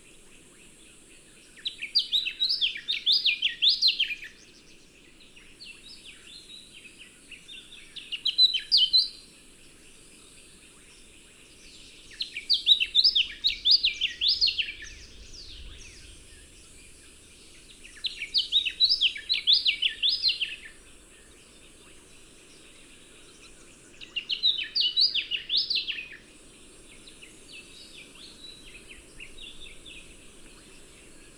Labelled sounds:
Mount Cameroon Speirops (Zosterops melanocephalus)
- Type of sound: song